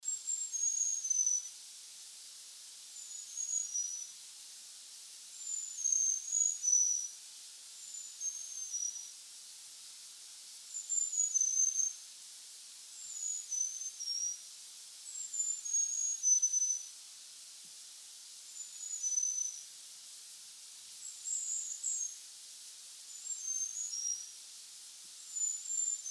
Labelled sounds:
Small Niltava (Niltava macgrigoriae)
- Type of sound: song
- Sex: male
- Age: adult
- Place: Tianjing Mountain, Ruyuan, Shaoguan, Guangdong Province, China
- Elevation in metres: 550
- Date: 2010-04-09 16:53